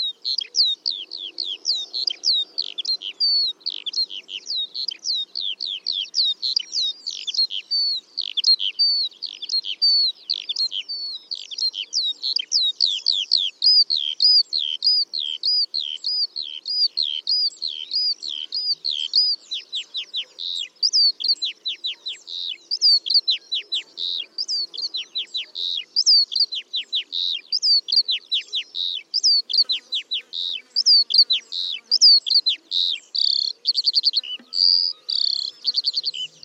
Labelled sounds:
Eurasian Skylark (Alauda arvensis)
- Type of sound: song